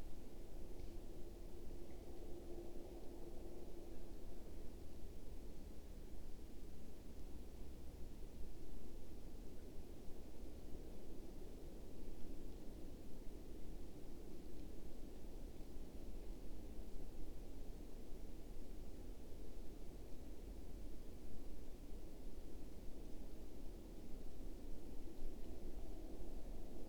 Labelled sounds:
Great Grey Owl (Strix nebulosa)
- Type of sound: song